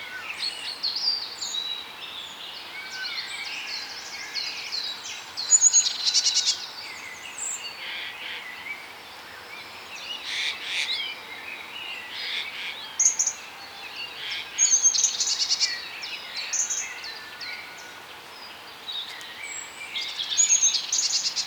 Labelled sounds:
Common Starling (Sturnus vulgaris)